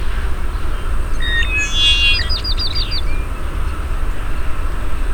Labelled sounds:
Red-winged Blackbird (Agelaius phoeniceus)
- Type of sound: song
- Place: Nevado de Toluca, México, Mexico
- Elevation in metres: 4000
- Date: 2013-07-10 11:00